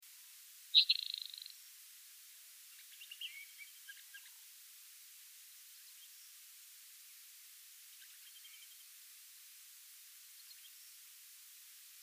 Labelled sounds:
Eastern Meadowlark (Sturnella magna)
- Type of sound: call
- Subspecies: lilianae
- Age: adult
- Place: Whitewater Draw WA, near McNeal, Cochise Co, Arizona, United States
- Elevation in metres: 1200
- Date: 2020-04-01 06:06